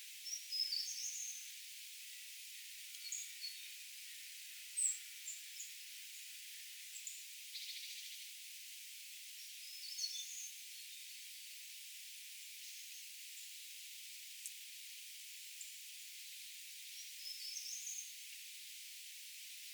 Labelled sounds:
Great Tit (Parus major)
- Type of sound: song